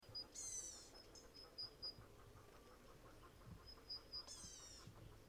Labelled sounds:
Blue-grey Gnatcatcher (Polioptila caerulea)
- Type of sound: call
- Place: Rancho Tierra Colorada, Mexico
- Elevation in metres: 800
- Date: 2021-11-18 08:00